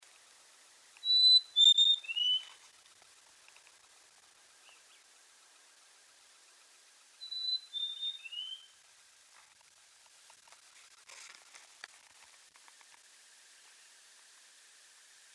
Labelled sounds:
Mountain Chickadee (Poecile gambeli)
- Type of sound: song
- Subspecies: inyoensis
- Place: Telescope Peak, Panamint Mtns., Death Valley N.P., Inyo, California, United States
- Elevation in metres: 2500
- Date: 1995-05-20
- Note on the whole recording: near Mahogany Flat; interval shortened at 3:20 by 23 seconds